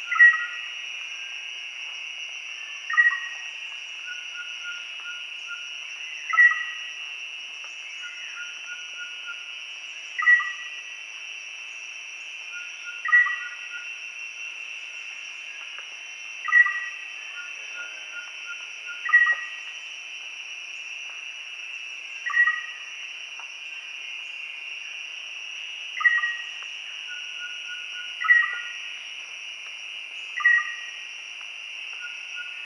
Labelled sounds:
Greater Racket-tailed Drongo (Dicrurus paradiseus)
- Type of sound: song